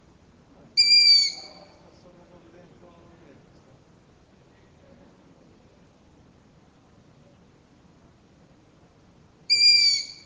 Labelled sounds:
Long-eared Owl (Asio otus)
- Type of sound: begging call
- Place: Ravenna, Provincia di Ravenna, Emilia-Romagna, Italy
- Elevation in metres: 0
- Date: 2020-07-05 22:55